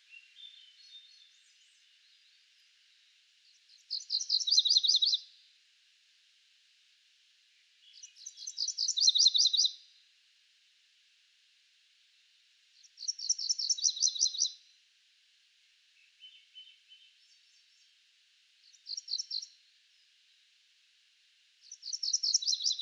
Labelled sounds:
MacGillivray's Warbler (Geothlypis tolmiei)
- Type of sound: song